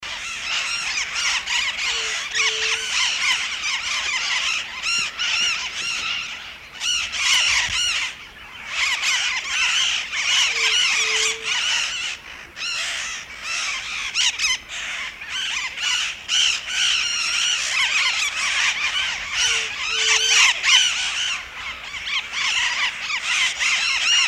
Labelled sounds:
Blue-crowned Parakeet (Thectocercus acuticaudatus)
- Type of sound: flight call
- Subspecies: acuticaudatus
- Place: Salta: Sendero supervivientes del Monte Chaqueño, RN Pizarro, Argentina
- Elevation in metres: 380
- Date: 2019-10-19 17:48